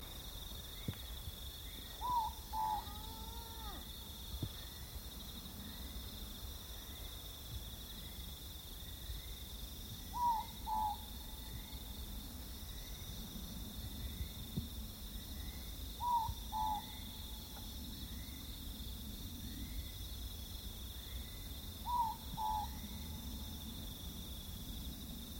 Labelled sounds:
Morepork (Ninox novaeseelandiae)
- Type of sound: call
- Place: Te Tii, Far North District, Northland, New Zealand
- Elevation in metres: 40
- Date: 2020-01-17 22:30